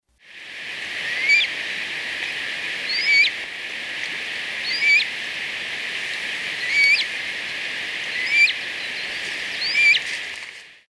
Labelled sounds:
Andean Coot (Fulica ardesiaca)
- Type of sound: begging call
- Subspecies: atrura
- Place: Azuay: Cajas NP (low), Ecuador
- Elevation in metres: 3150